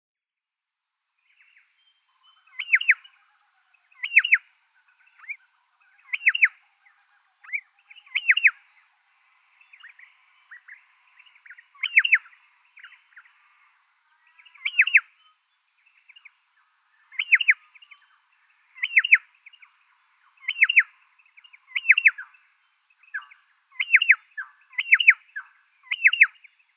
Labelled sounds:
Striated Pardalote (Pardalotus striatus)
- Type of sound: song
- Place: Dunn's Swamp, Wollemi National Park, New South Wales, Australia
- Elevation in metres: 650
- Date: 2020-06-30 08:00